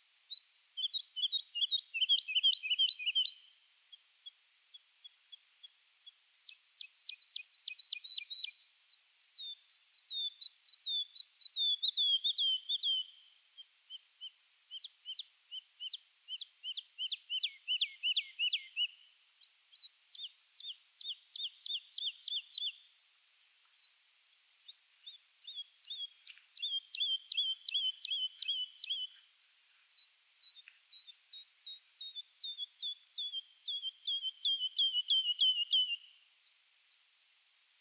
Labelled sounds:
Woodlark (Lullula arborea)